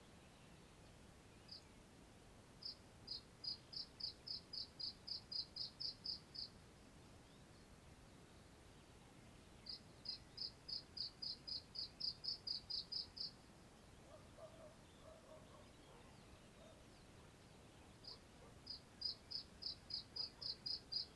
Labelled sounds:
Bluethroat (Luscinia svecica)
- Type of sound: song